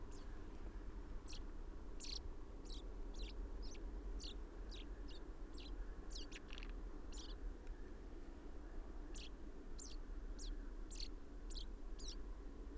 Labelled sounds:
Common Chaffinch (Fringilla coelebs)
- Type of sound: call, song
- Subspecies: coelebs
- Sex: male
- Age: adult
- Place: Ryedale Disrict, (near Helperthorpe), North Yorkshire, England, United Kingdom
- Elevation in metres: 80
- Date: 2021-02-10 07:49